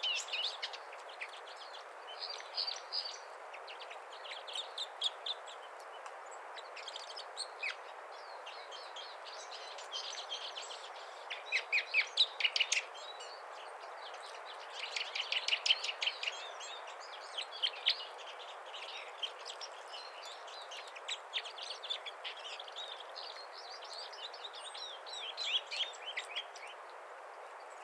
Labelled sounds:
Two-barred Crossbill (Loxia leucoptera)
- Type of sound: song